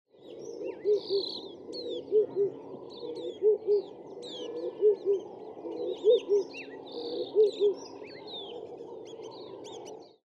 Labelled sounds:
Red-eyed Dove (Streptopelia semitorquata)
- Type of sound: call
- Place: South of Swellendam, Western Cape, South Africa
- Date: 2017-09-27 07:30